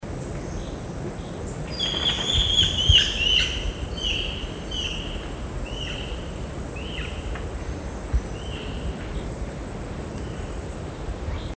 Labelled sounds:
Song Parrot (Geoffroyus heteroclitus)
- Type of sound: flight call
- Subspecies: heteroclitus
- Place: Tawaitara 3 km E Kirakira, Makira, Solomon Islands
- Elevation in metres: 20
- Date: 2006-11-23 17:25
- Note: Tape ref. A 395